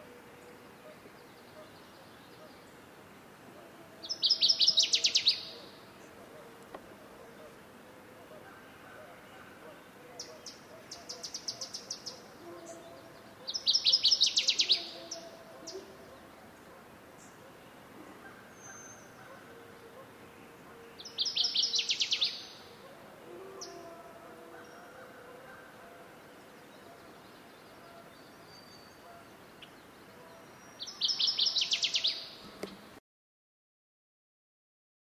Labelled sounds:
Northern Waterthrush (Parkesia noveboracensis)
- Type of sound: song